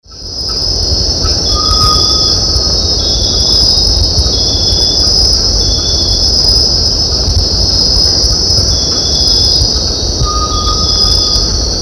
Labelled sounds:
Grey Tinamou (Tinamus tao)
- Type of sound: duet
- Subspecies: kleei
- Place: Morona-Santiago: e-slope Cord. de Cutucú: Unnsuants, Ecuador
- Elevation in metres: 1025
- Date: 2002-01-24 18:25